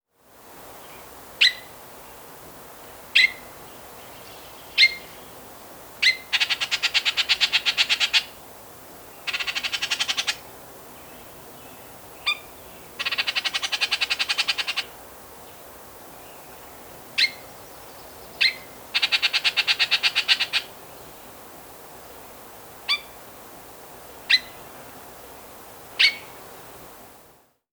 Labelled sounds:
Bullock's Oriole (Icterus bullockii)
- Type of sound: call
- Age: adult
- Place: Madera Canyon area, AZ, United States
- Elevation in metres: 1500
- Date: 2022-05-05 05:25